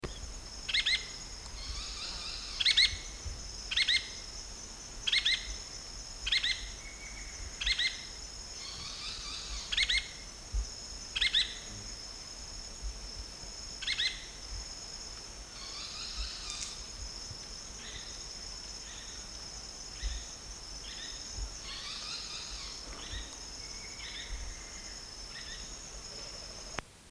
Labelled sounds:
Yellow-fronted Woodpecker (Melanerpes flavifrons)
- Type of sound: call
- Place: Mbaracayu Forest Nature Reserve, Paraguay
- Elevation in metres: 230
- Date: 1997-12-05
- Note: Previously published on AVoCet as AV8151. Certainty: 100%. ID determined by: not specifically indicated; recordist normally sees birds recorded and indicates if any question; matches XC cuts. GPS: estimate from Google Earth